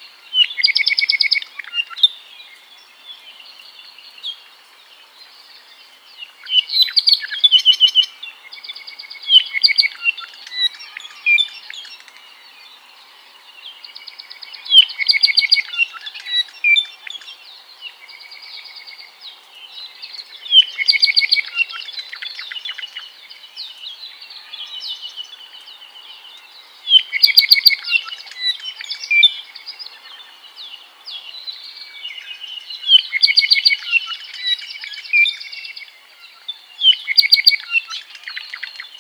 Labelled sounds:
Apapane (Himatione sanguinea)
- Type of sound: song